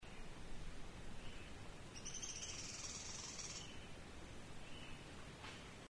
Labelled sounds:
Yellow-headed Manakin (Chloropipo flavicapilla)
- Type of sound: song
- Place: Reserva La Romera, Sabaneta, Antioquia, Colombia
- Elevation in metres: 2000
- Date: 2013-05-16 11:00